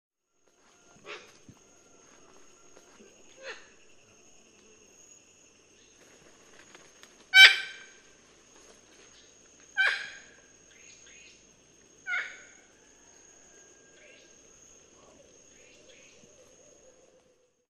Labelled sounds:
Maroon Shining Parrot (Prosopeia tabuensis)
- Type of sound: call
- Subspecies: taviunensis
- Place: Bobby's Farm, Nabogi Ono, Waiyevo, Taveuni, Fiji
- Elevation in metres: 10
- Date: 2012-06-19 16:15